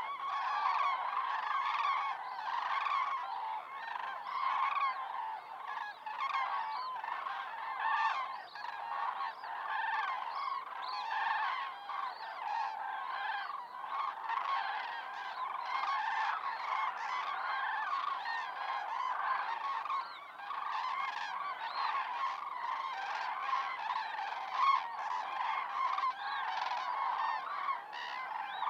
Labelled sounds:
Common Crane (Grus grus)